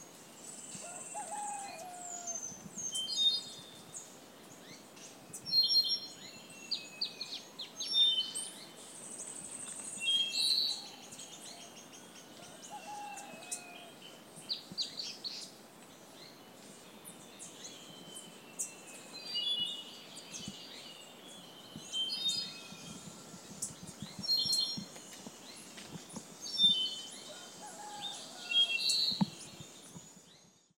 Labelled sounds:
Andean Solitaire (Myadestes ralloides)
- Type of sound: song